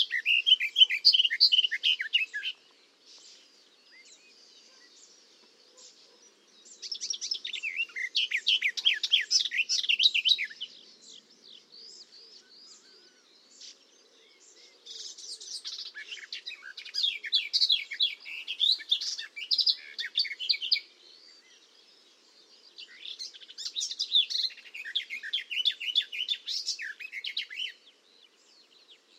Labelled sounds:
Garden Warbler (Sylvia borin)
- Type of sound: song